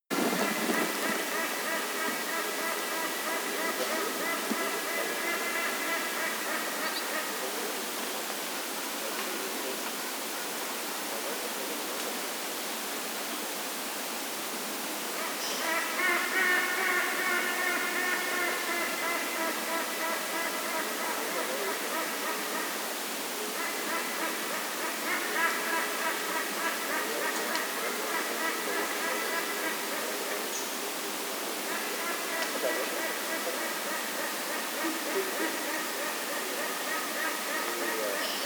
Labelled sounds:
Silvery-cheeked Hornbill (Bycanistes brevis)
- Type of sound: call
- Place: Nyamigado camp (and day trips from here), Mafwemiro forest, Mpwapwa, Dodoma Region, Tanzania
- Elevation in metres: 1990
- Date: 2019-06-15 17:24